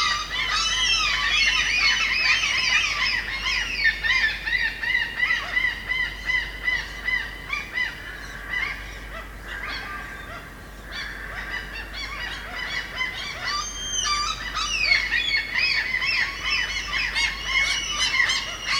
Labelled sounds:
Common Gull (Larus canus)